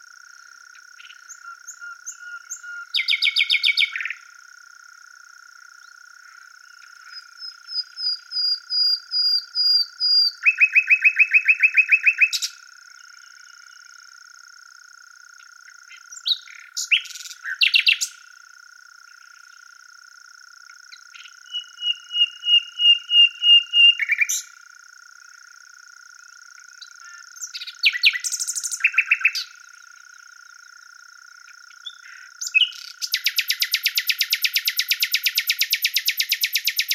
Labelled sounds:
Common Nightingale (Luscinia megarhynchos)
- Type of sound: song